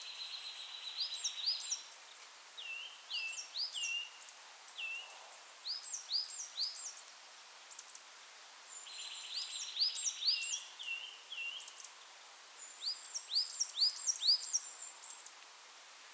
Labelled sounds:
Coal Tit (Periparus ater)
- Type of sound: song